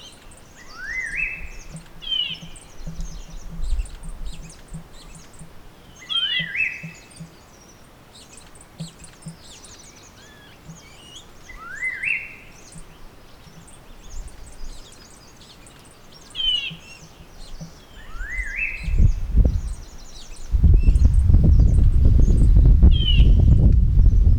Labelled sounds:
Assam Laughingthrush (Trochalopteron chrysopterum)
- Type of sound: call